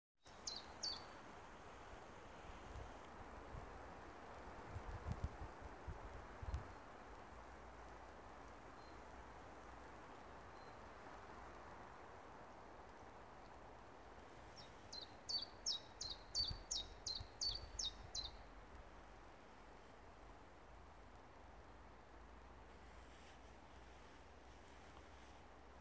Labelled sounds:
Common Chiffchaff (Phylloscopus collybita)
- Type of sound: call
- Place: Kilkis, Central Macedonia, Decentralized Administration of Macedonia and Thrace, Greece
- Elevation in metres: 320
- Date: 2018-04-01 12:00
- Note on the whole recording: hello, i made the record it but couldn't find good spot to take picture of bird, so does anyone have any idea what it may be? thank you